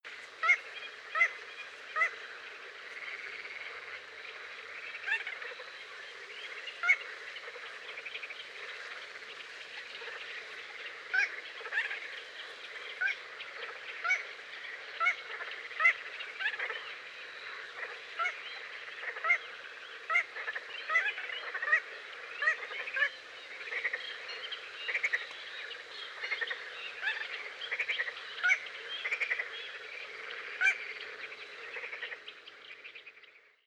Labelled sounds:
Little Crake (Zapornia parva)
- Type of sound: song
- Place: Wetering, Wetering (near Nederland), Steenwijkerland, Overijssel, Netherlands
- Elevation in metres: 0
- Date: 2021-06-05 1:12